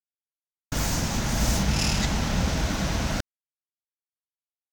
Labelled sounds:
Monk Parakeet (Myiopsitta monachus)
- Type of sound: call
- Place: Bruxelles, Bruxelles, Belgium
- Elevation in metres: 30
- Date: 2019-10-19 11:30